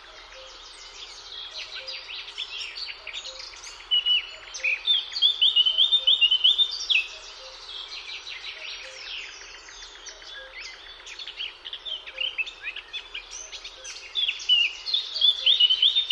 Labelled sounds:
Eurasian Blackcap (Sylvia atricapilla)
- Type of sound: song